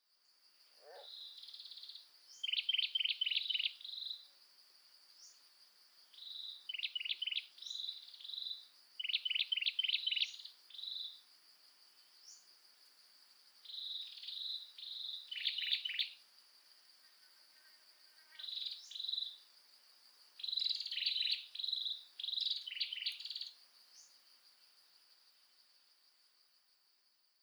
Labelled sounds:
Dark-necked Tailorbird (Orthotomus atrogularis)
- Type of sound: song
- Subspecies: nitidus
- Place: Nong Pen (north), Vientiane Prefecture, Laos
- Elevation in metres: 180
- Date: 2020-05-10 08:00
- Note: Two birds, one nearby and one more distant. Different pair from XC558371